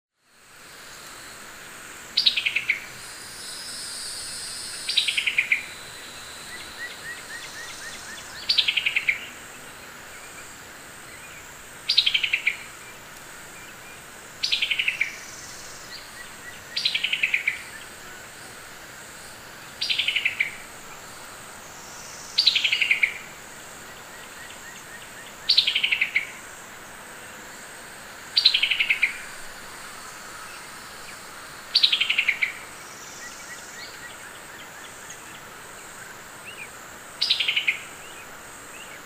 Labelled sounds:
Summer Tanager (Piranga rubra)
- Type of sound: call
- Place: Three Lakes WMA, Osceola County, Florida, United States
- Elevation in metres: 20
- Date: 2011-04-30 10:43